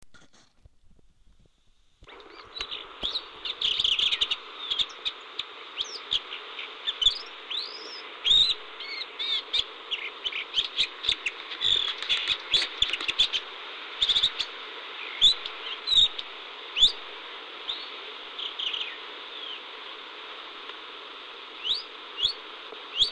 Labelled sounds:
Marsh Warbler (Acrocephalus palustris)
- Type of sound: warble
- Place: Island Lake, Wilderness, South Africa
- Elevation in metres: 80
- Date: 2011-02-10